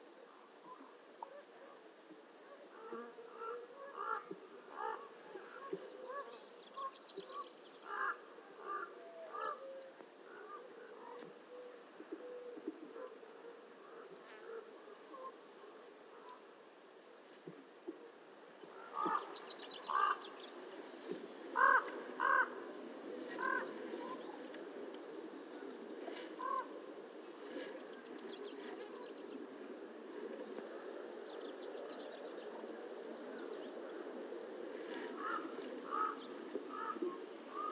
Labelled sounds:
Chihuahuan Raven (Corvus cryptoleucus)
- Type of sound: call